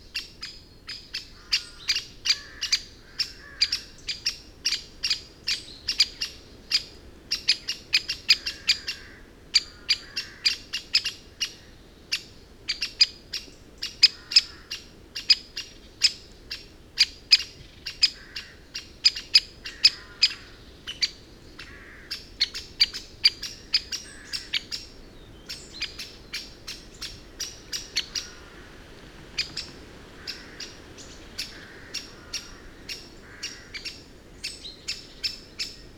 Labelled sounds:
Great Spotted Woodpecker (Dendrocopos major)